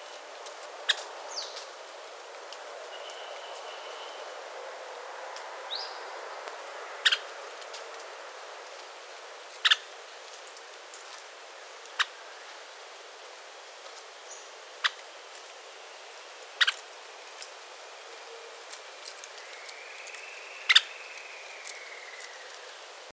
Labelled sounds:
Scarlet-backed Woodpecker (Veniliornis callonotus)